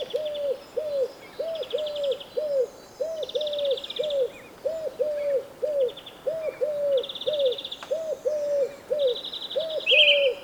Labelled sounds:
Eurasian Collared Dove (Streptopelia decaocto)
- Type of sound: song
- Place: Gedser, Danmarksgade, Denmark
- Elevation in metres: 8
- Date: 2017-04-16 05:18